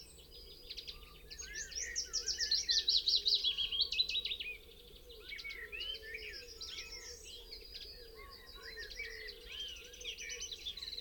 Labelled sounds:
Willow Warbler (Phylloscopus trochilus)
- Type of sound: song